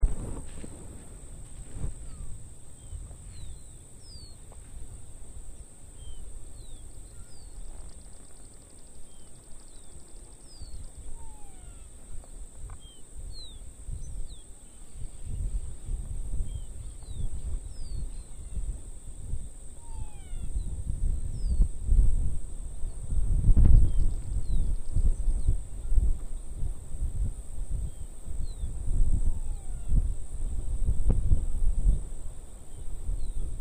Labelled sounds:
Tawny-bellied Seedeater (Sporophila hypoxantha)
- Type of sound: song
- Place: Estancia El Estero, Alejandra, Ruta 1, Santa Fe, Argentina
- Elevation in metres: 50
- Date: 2012-03-08